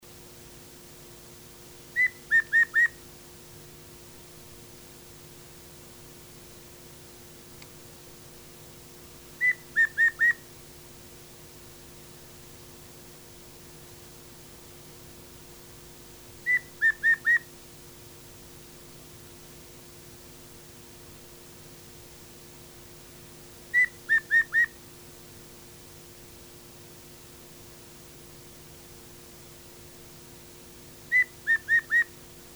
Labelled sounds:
Bay Antpitta (Grallaria capitalis)
- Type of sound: song
- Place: above Pacchachupan, Huánuco, Peru
- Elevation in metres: 2700
- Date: 1983-11-14